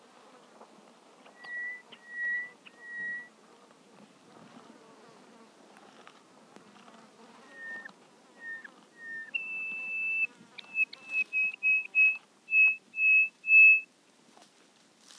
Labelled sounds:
Greater Hoopoe-Lark (Alaemon alaudipes)
- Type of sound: song
- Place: Tisserdmine, Errachidia Province, Drâa-Tafilalet, Morocco
- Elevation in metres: 750
- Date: 2024-03-09 11:00